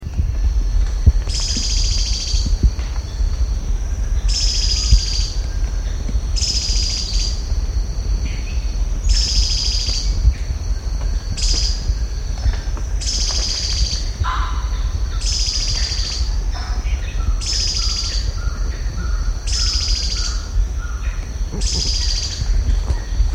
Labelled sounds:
Plain-throated Antwren (Isleria hauxwelli)
- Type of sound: song
- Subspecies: suffusa
- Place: Tiputini Biodiversity Station, Napo, Ecuador
- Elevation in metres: 240
- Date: 1999-08-11 09:00